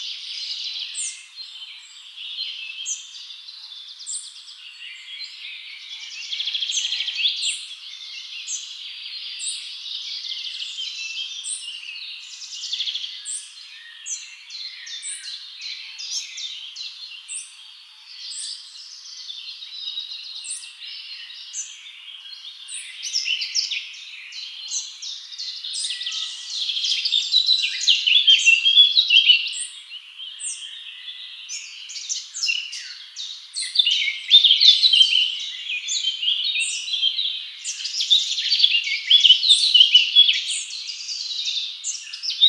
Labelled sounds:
Spotted Flycatcher (Muscicapa striata)
- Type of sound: song
- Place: Strizivojna, Općina Strizivojna, Osječko-baranjska županija, Croatia
- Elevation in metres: 90
- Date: 2022-04-30 10:30